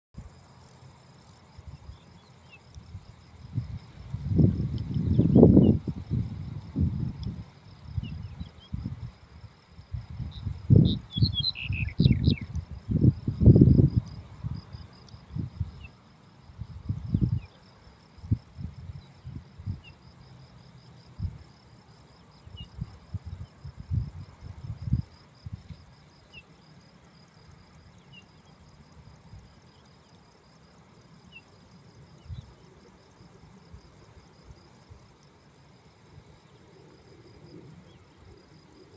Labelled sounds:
Black-headed Bunting (Emberiza melanocephala)
- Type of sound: call, song
- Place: Arrondissement de Saint-Jean-de-Maurienne (near Val-Cenis), Savoie, Auvergne-Rhône-Alpes, France
- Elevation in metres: 1300
- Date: 2022-06-25 11:30